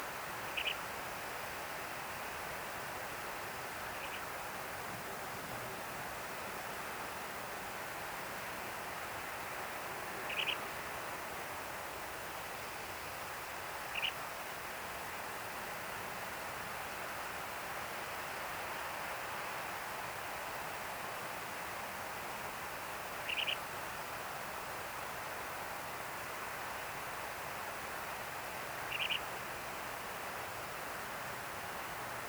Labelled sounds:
Kentish Plover (Charadrius alexandrinus)
- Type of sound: song
- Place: Arrondissement d'Arles (near Arles), Bouches-du-Rhone, Provence-Alpes-Côte d'Azur, France
- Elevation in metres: 0
- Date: 2022-04-07 06:00